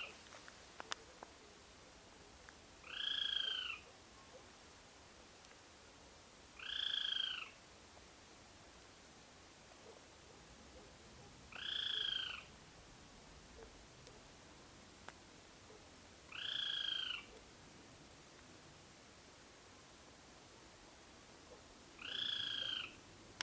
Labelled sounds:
Pale-bellied Tapaculo (Scytalopus griseicollis)
- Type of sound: song